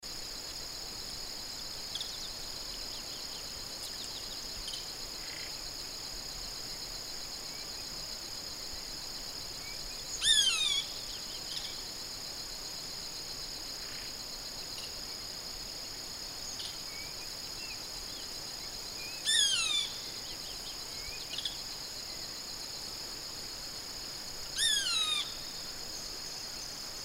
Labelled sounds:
Blackish Rail (Pardirallus nigricans)
- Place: NP Tatama, Pueblo Rico. Risaralda department., Colombia
- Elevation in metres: 1400
- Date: 2010-07-14 6:30